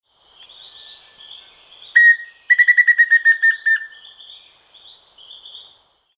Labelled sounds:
Black-faced Antthrush (Formicarius analis)
- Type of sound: song
- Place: Amazonia Lodge, Manu, Madre de Dios, Peru
- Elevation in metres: 480
- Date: 2016-12-27